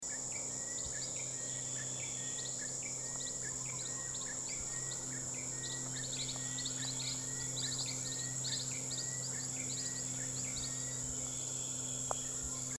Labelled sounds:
Dusky Munia (Lonchura fuscans)
- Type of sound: flight call
- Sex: female, male
- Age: adult
- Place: Kinabatangan District (near Kinabatangan), Bahagian Sandakan, Sabah, Malaysia
- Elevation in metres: 20
- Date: 2022-05-30 06:30